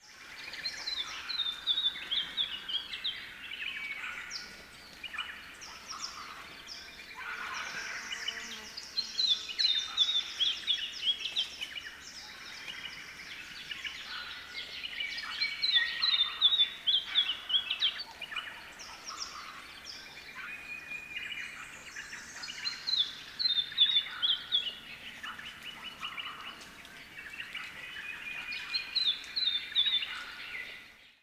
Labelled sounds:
Flame Robin (Petroica phoenicea)
- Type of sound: song
- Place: Newnes Plateau, New South Wales, Australia
- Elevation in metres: 1100
- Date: 2013-09-06 09:30